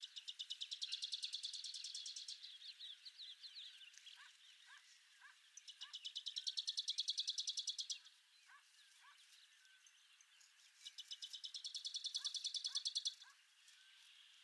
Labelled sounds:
Rufous-capped Warbler (Basileuterus rufifrons)
- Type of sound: song
- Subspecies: dugesi
- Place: San Agustín Etla, San Pablo Etla, Oaxaca, Mexico
- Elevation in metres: 1700
- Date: 2022-05-18 07:49